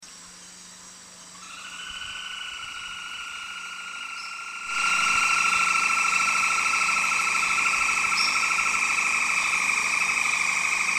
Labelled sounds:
Black-banded Crake (Laterallus fasciatus)
- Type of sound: song
- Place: Cumaceba lodge, Peru